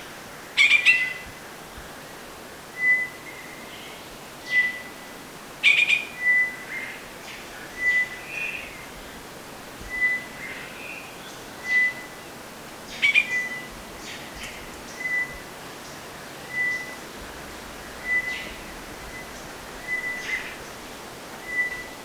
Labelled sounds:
Yellow-streaked Greenbul (Phyllastrephus flavostriatus)
- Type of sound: call